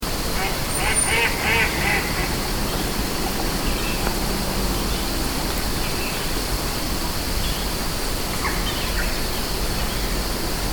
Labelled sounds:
Pacific Black Duck (Anas superciliosa)
- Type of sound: call
- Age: adult
- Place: Danau Ranamese, Kabupaten Manggarai Timur, Nusa Tenggara Timur, Indonesia
- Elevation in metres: 1200
- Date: 2002-07-25 09:30
- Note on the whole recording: Recorded on walk through forest to the lake. The ducks were calling thoughout the morning visit. Recorded with Sony Minidisc recorder MZ-R700. Audio transferred to computer via an iMic and recorded in aiff format; normalized; later reprocessed to mp3